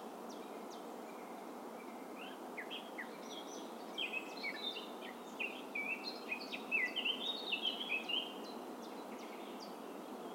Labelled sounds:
Eurasian Blackcap (Sylvia atricapilla)
- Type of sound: song